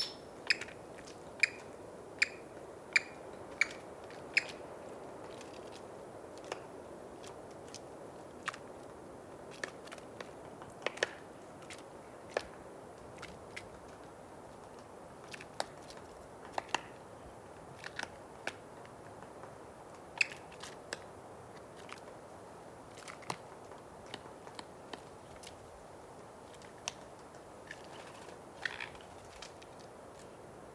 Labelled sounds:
Black-backed Woodpecker (Picoides arcticus)